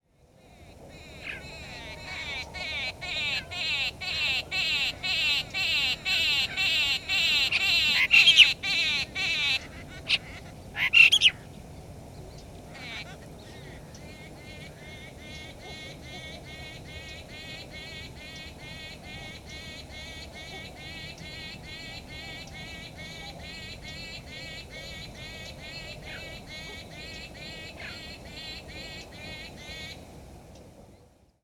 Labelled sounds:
Large Grey Babbler (Argya malcolmi)
- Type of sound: call
- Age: adult
- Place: Hanchinal, Bijapur, Karnataka, India
- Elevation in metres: 550
- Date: 2019-12-29 07:30